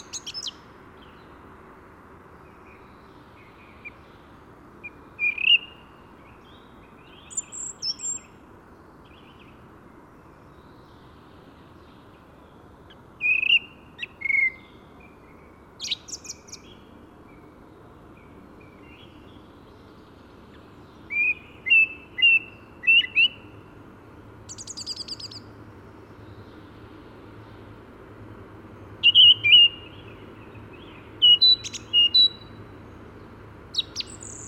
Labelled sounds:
Song Thrush (Turdus philomelos)
- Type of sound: song